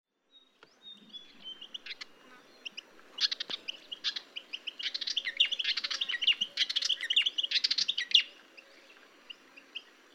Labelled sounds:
White-browed Fantail (Rhipidura aureola)
- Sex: male
- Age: adult
- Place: gir national park, India
- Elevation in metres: 240
- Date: 2007-03-05 18:00